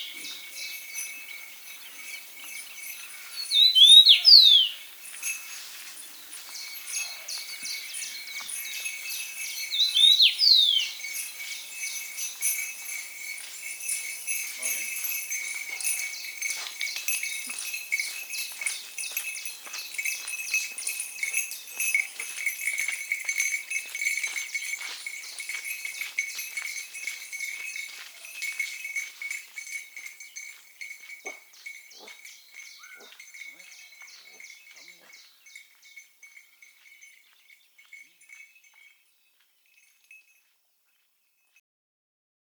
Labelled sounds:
Common Rosefinch (Carpodacus erythrinus)
- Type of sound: song